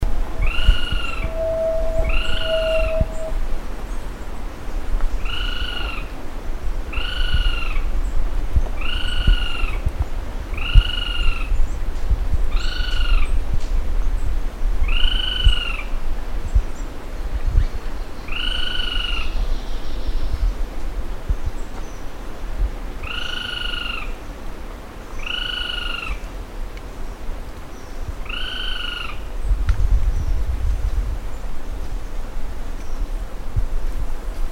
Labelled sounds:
Pale-bellied Tapaculo (Scytalopus griseicollis)
- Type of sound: song
- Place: Soata (Reserva de Aves para Amazilia castaneiventris y Macroagelaius), Colombia
- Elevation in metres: 1800
- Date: 2006-01-20 09:03